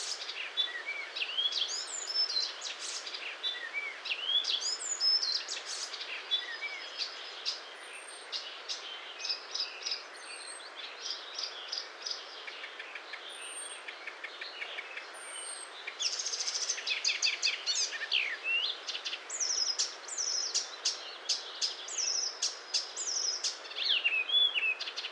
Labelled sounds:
Icterine Warbler (Hippolais icterina)
- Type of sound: song